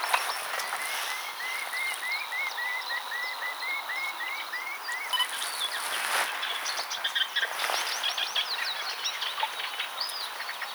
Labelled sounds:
Moustached Warbler (Acrocephalus melanopogon)
- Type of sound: song
- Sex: male
- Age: adult
- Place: Gmina Świerklaniec (near Świerklaniec), Tarnowskie Góry County, Silesian Voivodeship, Poland
- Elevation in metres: 280
- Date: 2024-04-06 11:00